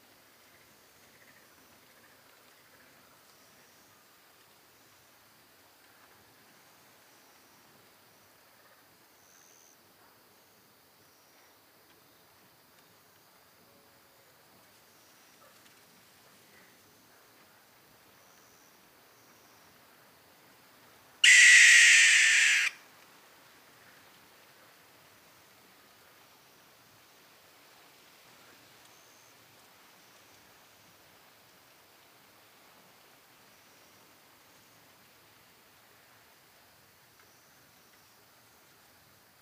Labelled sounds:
American Barn Owl (Tyto furcata)
- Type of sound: alarm call